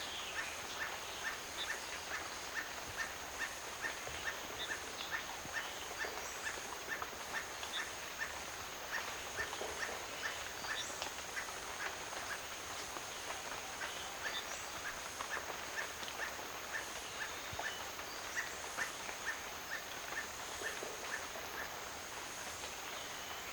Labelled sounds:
Emerald Toucanet (Aulacorhynchus prasinus)
- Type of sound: song